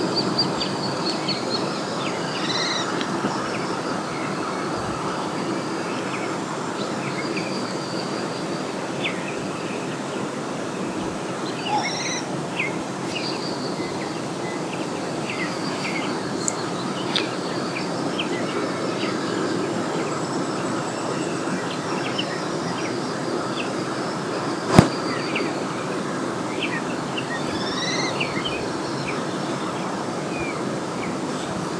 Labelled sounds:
Rock Kestrel (Falco rupicolus)
- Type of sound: call